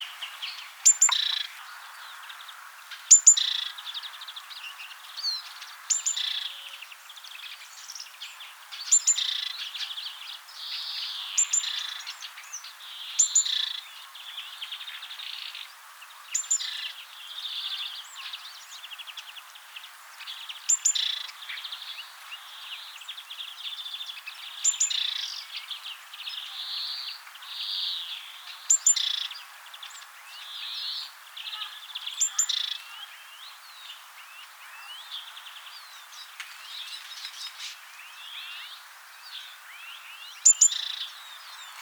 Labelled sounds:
Great Tit (Parus major)
- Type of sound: call
- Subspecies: major
- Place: Kuligow, Mazowieckie region, Poland
- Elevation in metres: 90
- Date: 2012-03-03 15:37
- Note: blue-tit like calls of a great tit (bird seen while calling)